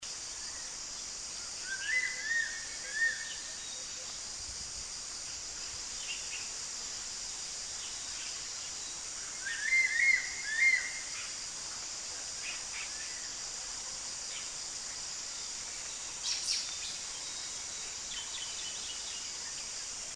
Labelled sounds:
Crested Serpent Eagle (Spilornis cheela)
- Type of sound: call
- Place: Huben, Taiwan
- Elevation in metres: 240
- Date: 2009-04-23 10:30